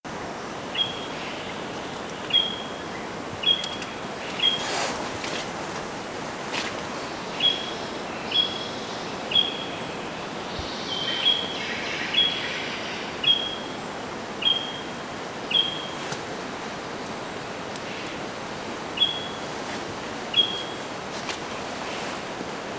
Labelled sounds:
Olive Sunbird (Cyanomitra olivacea)
- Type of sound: call
- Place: Vikongwa camp and general area, Ndundulu, Udzungwa Mts, Tanzania
- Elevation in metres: 1510
- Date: 2018-11-04 11:50